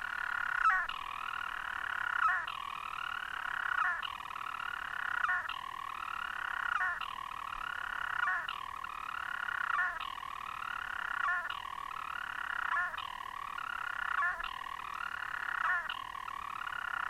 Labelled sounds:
European Storm Petrel (Hydrobates pelagicus)
- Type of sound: song